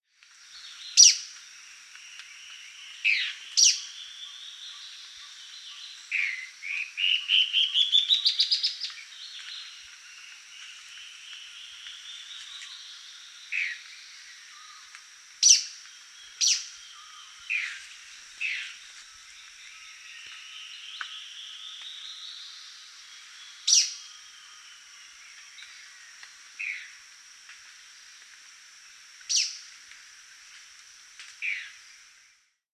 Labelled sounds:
Dusky-throated Antshrike (Thamnomanes ardesiacus)
- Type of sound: call, song
- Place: Pantiacolla Lodge, Madre de Dios, Peru
- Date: 2009-07-28 07:30
- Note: ID certainty 100%. (Archiv. tape 545 side A track 122 seq. A)